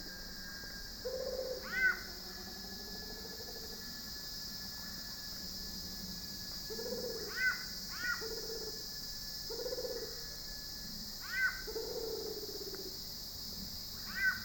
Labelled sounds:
Rufous-capped Motmot (Baryphthengus ruficapillus)
- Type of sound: song